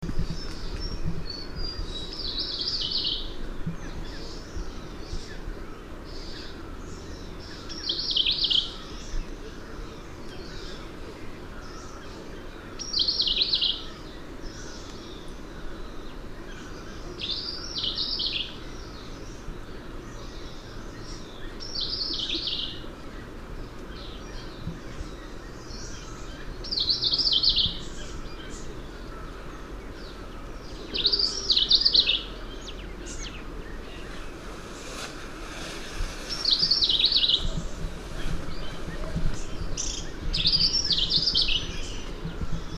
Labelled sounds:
Slaty-bellied Tesia (Tesia olivea)
- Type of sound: song
- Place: Ghosu Bird Sanctuary, Nagaland, India
- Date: 2005-12-28